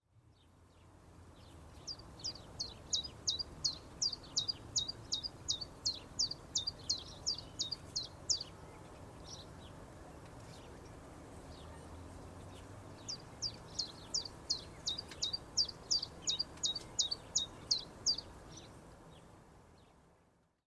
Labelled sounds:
Common Chiffchaff (Phylloscopus collybita)
- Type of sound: song
- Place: Sentina Natural Regional Reserve, San Benedetto del Tronto, AP, Italy
- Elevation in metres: 0
- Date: 2022-03-26 09:00